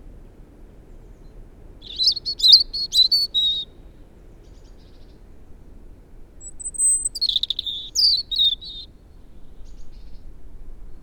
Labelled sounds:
European Robin (Erithacus rubecula)
- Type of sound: song